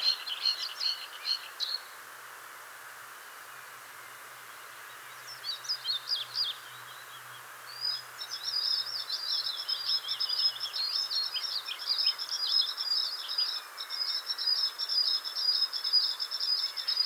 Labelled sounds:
Bluethroat (Luscinia svecica)
- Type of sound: song